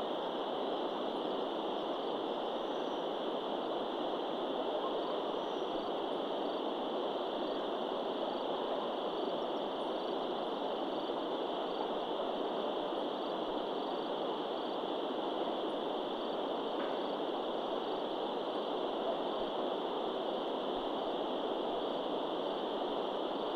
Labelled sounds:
Usambara Eagle-Owl (Bubo vosseleri)
- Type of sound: song